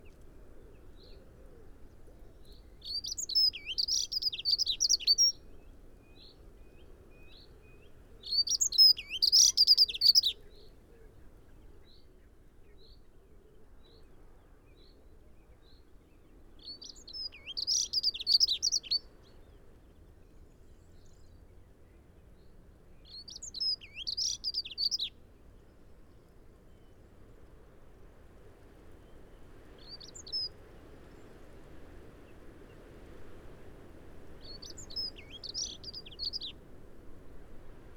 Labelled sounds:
Dunnock (Prunella modularis)
- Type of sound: song
- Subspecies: modularis
- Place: Ryedale District, (near West Lutton), North Yorkshire, England, United Kingdom
- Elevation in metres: 100
- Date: 2019-03-22 06:45